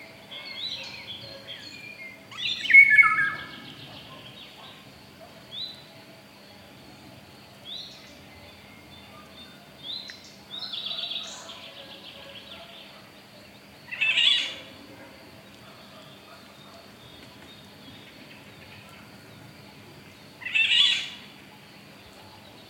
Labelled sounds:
Eurasian Golden Oriole (Oriolus oriolus)